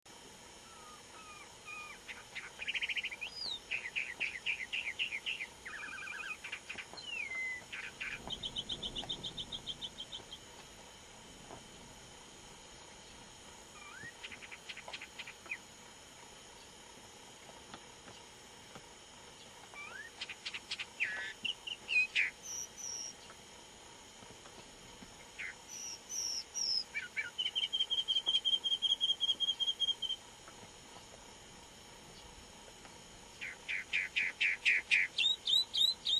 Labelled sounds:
Chalk-browed Mockingbird (Mimus saturninus)
- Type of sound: song
- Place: Arroyo Campanero Chico, Lavalleja, Uruguay
- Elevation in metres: 00
- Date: 2006-09-09 11:30
- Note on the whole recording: At the begining,and twice later,imitating Colaptes Melanochloros,see my own record number 7312